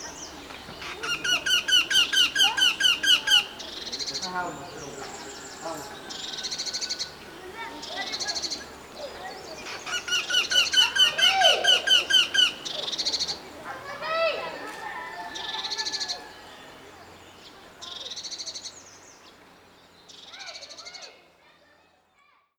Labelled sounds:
Eurasian Wryneck (Jynx torquilla)
- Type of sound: song